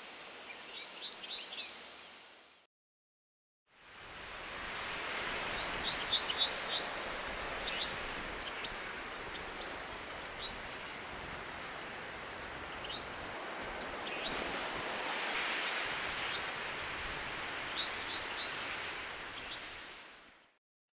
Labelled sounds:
Sombre Tit (Poecile lugubris)
- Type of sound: song